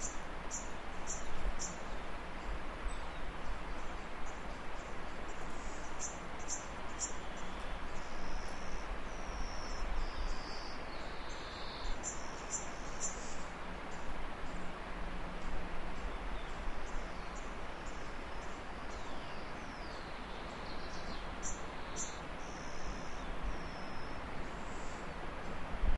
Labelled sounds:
Plain-colored Seedeater (Catamenia inornata)
- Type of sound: song